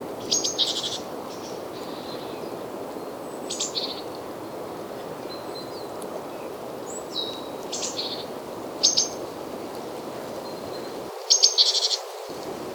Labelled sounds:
Great Tit (Parus major)
- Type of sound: alarm call
- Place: Augsburg - Siebentischwald - at a path, Germany
- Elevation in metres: 500
- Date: 2013-02-03 08:30